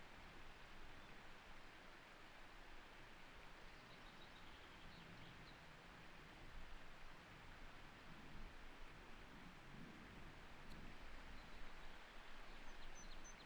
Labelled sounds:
Marsh Tit (Poecile palustris)